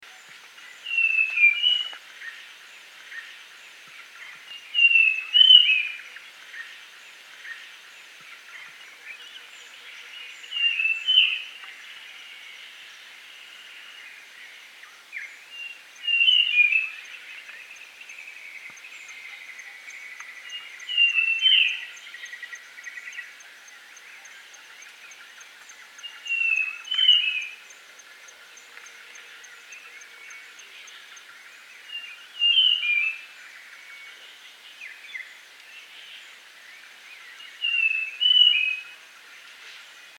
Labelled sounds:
Olive-flanked Ground Robin (Cossypha anomala)
- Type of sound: song
- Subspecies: grotei
- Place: Kilosa, Morogoro Region, Tanzania
- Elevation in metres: 1900
- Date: 2017-10-14 13:12